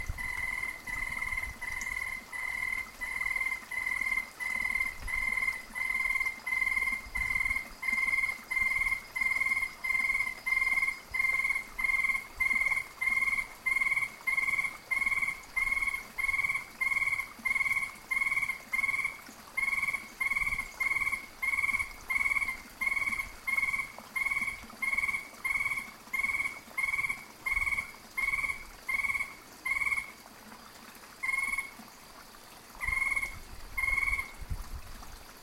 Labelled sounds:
Tatama Tapaculo (Scytalopus alvarezlopezi)
- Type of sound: song
- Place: RNA Las Tangaras, El Carmen, Choco, Colombia
- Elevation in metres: 1685
- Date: 2011-02-09 11:13
- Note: Natural song, missed about first third of song. Distance to mic. 5m, seen at 3-4m subsequently